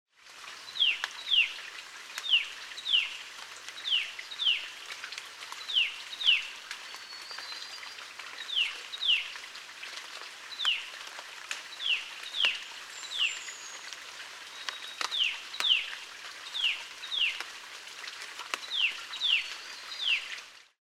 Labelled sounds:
Temminck's Babbler (Pellorneum pyrrogenys)
- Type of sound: song
- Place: Mount Kinabalu lower slopes, Sabah, Borneo, Malaysia
- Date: 2017-02-06 07:30